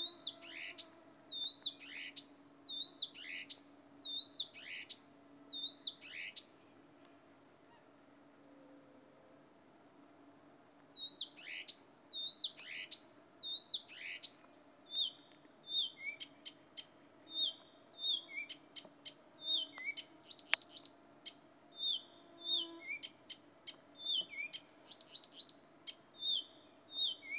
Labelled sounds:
Blyth's Reed Warbler (Acrocephalus dumetorum)
- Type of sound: song